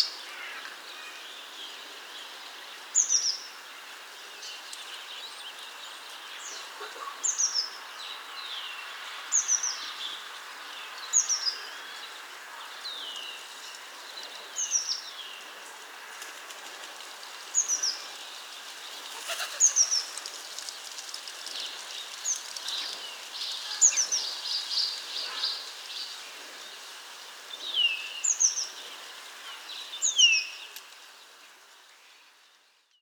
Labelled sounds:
Eurasian Blue Tit (Cyanistes caeruleus)
- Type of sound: alarm call